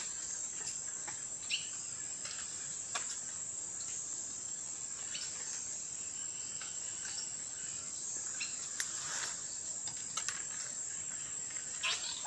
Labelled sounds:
Black-bellied Wren (Pheugopedius fasciatoventris)
- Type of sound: song